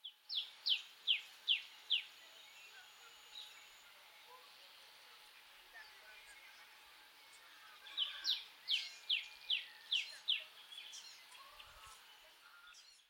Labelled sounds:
Splendid Sunbird (Cinnyris coccinigastrus)
- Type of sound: song
- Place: Parc forestier de Hann, Dakar, Senegal
- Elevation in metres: 10
- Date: 2016-06-18 10:00
- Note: Same bird as XC322749